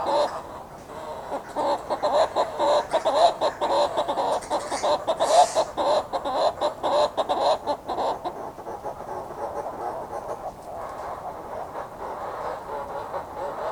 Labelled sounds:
Broad-billed Prion (Pachyptila vittata)